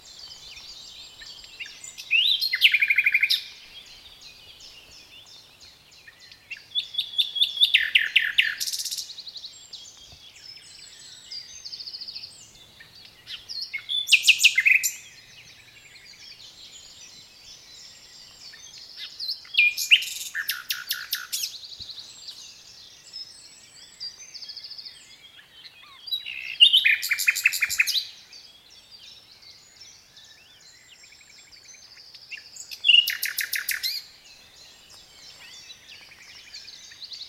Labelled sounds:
Common Nightingale (Luscinia megarhynchos)
- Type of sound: song
- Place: Castricum, Castricum, Noord-Holland, Netherlands
- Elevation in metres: 10
- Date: 2018-05-20 07:00